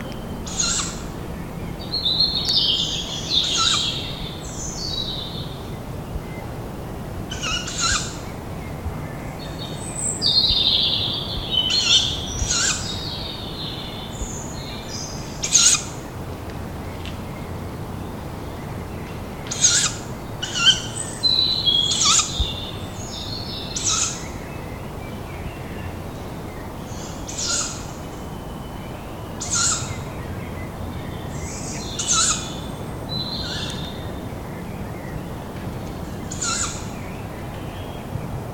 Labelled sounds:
Tawny Owl (Strix aluco)
- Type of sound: begging call
- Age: juvenile
- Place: Kreisfreie Stadt Berlin (near Berlin), Berlin, Germany
- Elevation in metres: 50
- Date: 2021-06-08 21:47
- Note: 3 juvenile tawny owls. All 3 are fully fledged. 20 minutes after dawn, seen clearly. Begging accompanied by rocking movements, especially with the head. Not shy at all, often coming nearer as I would like to, as the adults are quite impressive. Note that this is a park in an urban area. 1 adult seen but did not vocalize. Recorded with directional microphone, 25 m. distance, 100Hz low-cut filter on the microphone. Normalized -1 dB